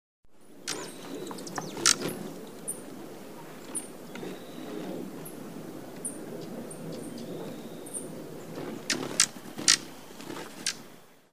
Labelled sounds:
Lesser Violetear (Colibri cyanotus)
- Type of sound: call
- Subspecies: cyanotus
- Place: Pichincha: Tandayapa ridge 3 km SSW Tandayapa, Ecuador
- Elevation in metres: 2300